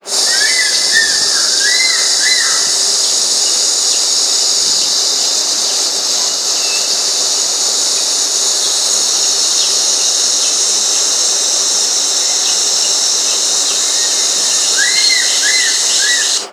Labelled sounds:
Crested Serpent Eagle (Spilornis cheela)
- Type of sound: flight call
- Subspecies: melanotis
- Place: Mumbai, Mumbai Suburban, Maharashtra, India
- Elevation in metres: 80
- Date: 2016-05-08 10:30
- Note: Cicada (Insect) Background Noise